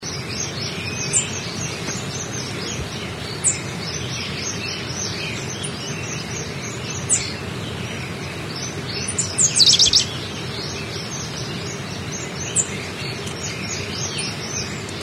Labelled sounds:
Pale-headed Brushfinch (Atlapetes pallidiceps)
- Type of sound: song
- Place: Azuay: upper Yunguilla Valley, Ecuador
- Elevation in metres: 1650
- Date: 2000-04-14 06:05